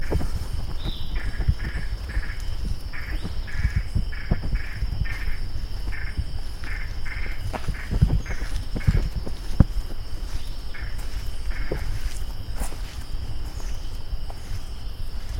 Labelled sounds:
Gilded Barbet (Capito auratus)
- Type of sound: call
- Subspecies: punctatus
- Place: RN Maycu, Zurmi, Nangaritza, Zamora Chinchipe, Ecuador
- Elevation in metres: 1100
- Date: 2020-02-01 07:18